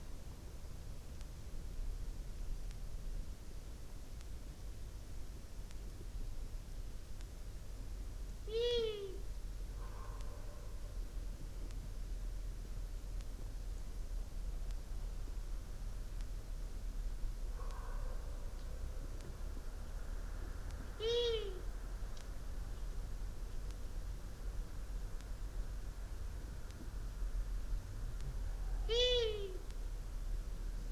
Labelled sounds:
Long-eared Owl (Asio otus)
- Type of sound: call